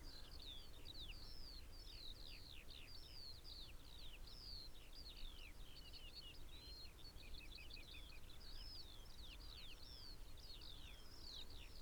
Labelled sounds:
Eurasian Skylark (Alauda arvensis)
- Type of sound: song